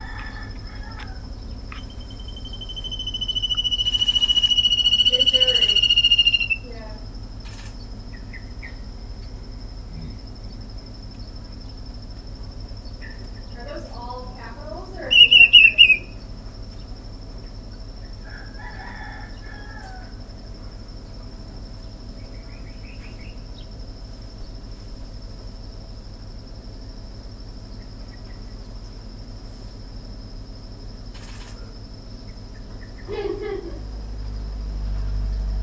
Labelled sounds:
Little Bronze Cuckoo (Chrysococcyx minutillus)
- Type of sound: call, song
- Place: Ranau District (near Kundasang), Bahagian Pantai Barat, Sabah, Malaysia
- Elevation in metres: 1400
- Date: 2020-04-22 08:15